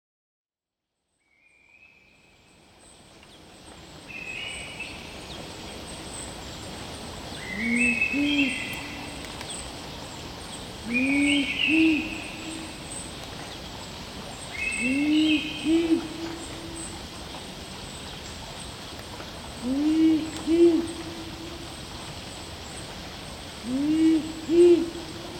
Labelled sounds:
Powerful Owl (Ninox strenua)
- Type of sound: call, song
- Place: Royal National Park, New South Wales, Australia
- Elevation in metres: 30
- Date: 2013-04-10 05:00
- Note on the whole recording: Assuming this is the male calling and then making faster pulsing call when female approached and landed in same tree & gave a few softer vocalisations